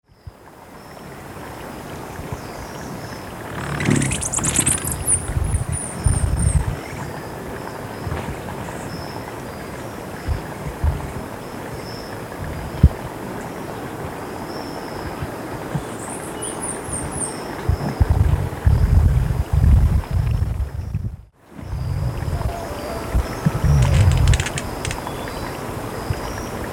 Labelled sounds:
Gorgeted Sunangel (Heliangelus strophianus)
- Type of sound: call, song
- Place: Carchi: Chilma, Ecuador
- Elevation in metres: 2260
- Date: 2002-04-08 10:55